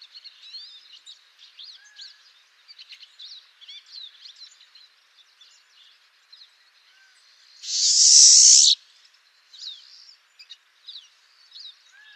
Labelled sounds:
Pine Siskin (Spinus pinus)